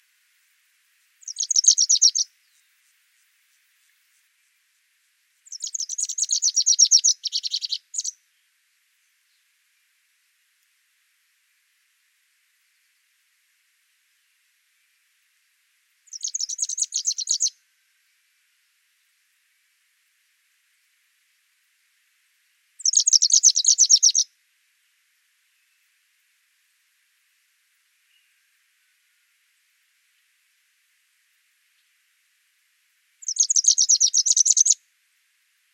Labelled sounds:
Greenish Yellow Finch (Sicalis olivascens)
- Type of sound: song
- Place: Santa Eulalia road, Lima, Peru
- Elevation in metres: 2600
- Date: 2015-06-02 08:00